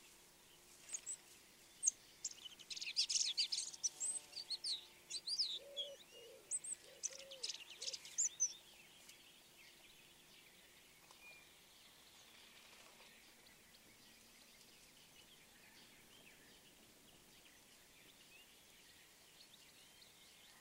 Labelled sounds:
Red-backed Shrike (Lanius collurio)